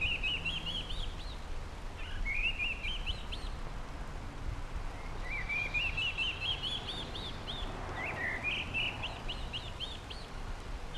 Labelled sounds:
Common Blackbird (Turdus merula)
- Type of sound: song